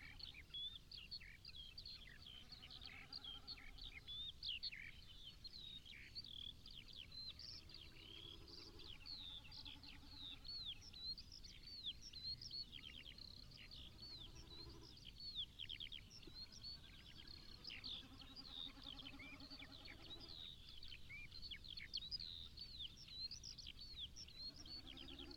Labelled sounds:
Common Snipe (Gallinago gallinago)